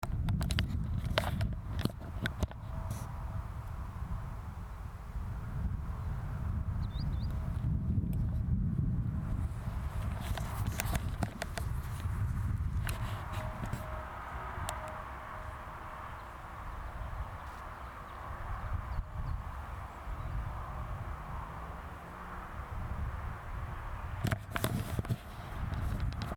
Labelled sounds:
Green Sandpiper (Tringa ochropus)
- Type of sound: flight call
- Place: Fetzachmoos, Ravensburg (near Leutkirch im Allgäu), Tübingen, Baden-Württemberg, Germany
- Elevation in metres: 700
- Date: 2016-04-04 16:30